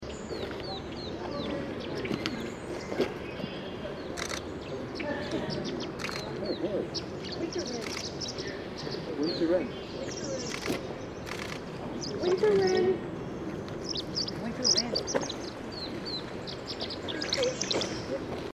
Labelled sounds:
Tree Swallow (Tachycineta bicolor)
- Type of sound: song
- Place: Pelee Shuttle Stop (near Leamington), Essex County, Ontario, Canada
- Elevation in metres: 180
- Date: 2019-05-14 09:00